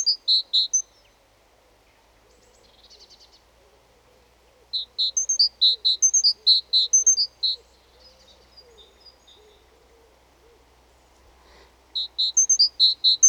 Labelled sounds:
Great Tit (Parus major)
- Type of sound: song